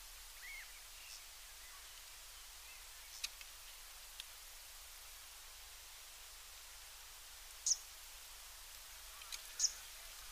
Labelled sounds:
Zitting Cisticola (Cisticola juncidis)
- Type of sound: flight call